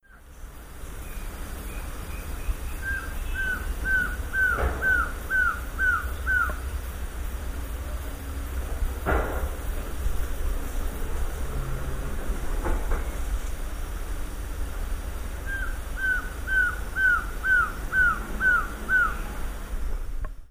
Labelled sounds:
Black-throated Trogon (Trogon rufus)
- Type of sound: song
- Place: Salseiro, Vidal Ramos, Santa Catarina, Brazil
- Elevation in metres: 450
- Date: 2010-12-18